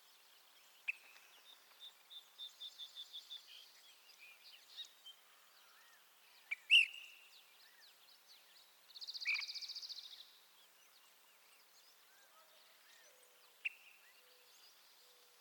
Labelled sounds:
Ash-throated Flycatcher (Myiarchus cinerascens)
- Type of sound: call